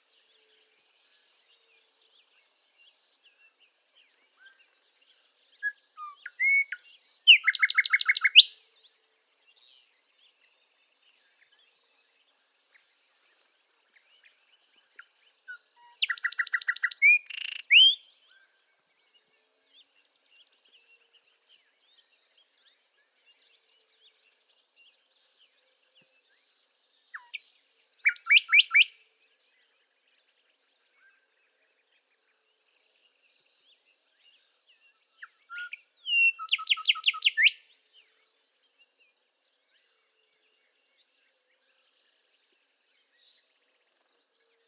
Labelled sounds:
Sinaloa Wren (Thryophilus sinaloa)
- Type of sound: song